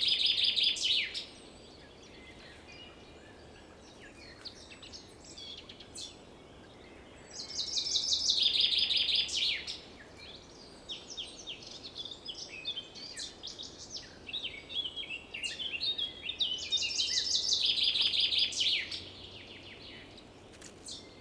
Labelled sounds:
Common Chaffinch (Fringilla coelebs)
- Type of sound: song